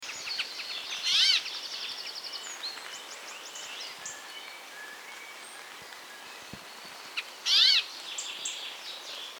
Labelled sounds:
Brambling (Fringilla montifringilla)
- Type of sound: call
- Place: Dwingelderveld, Drenthe, Netherlands
- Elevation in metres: 5
- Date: 2009-04-09